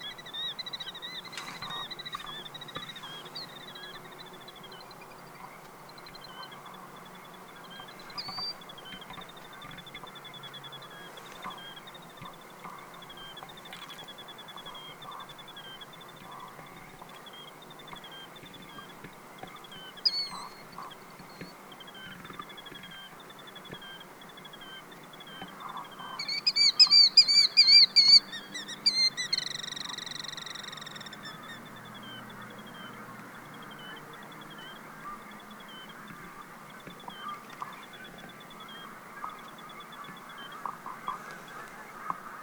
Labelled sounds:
Killdeer (Charadrius vociferus)
- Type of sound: call